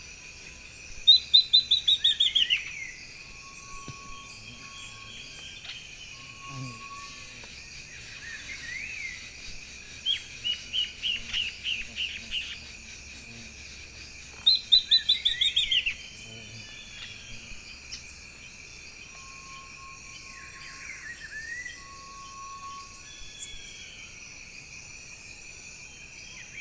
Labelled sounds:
Southern Chestnut-tailed Antbird (Sciaphylax hemimelaena)
- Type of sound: song
- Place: Peru
- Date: 2007-10-31
- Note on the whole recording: track hemimelaena